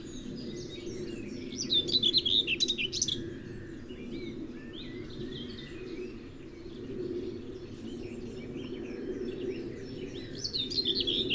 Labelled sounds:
Common Whitethroat (Curruca communis)
- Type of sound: song
- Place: Melsen, nature reserve "De Putten" East Flanders, Belgium
- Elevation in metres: 10
- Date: 2017-05-20 20:55